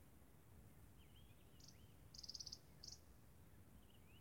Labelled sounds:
Long-billed Crombec (Sylvietta rufescens)
- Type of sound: call
- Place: Cape Town, Cape Town, Western Cape, South Africa
- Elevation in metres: 190
- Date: 2016-02-25 08:00
- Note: This call was recorded in the Helderberg Nature Reserve on 25 Feb 2016